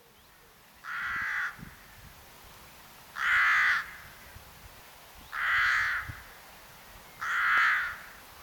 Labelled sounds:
Rook (Corvus frugilegus)
- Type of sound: call, flight call
- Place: Thorncombe Street, Great Britain, Surrey, England, United Kingdom
- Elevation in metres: 110
- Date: 2019-09-23 07:30